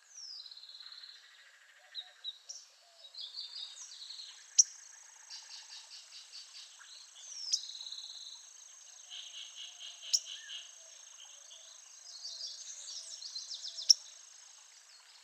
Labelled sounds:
Northern Waterthrush (Parkesia noveboracensis)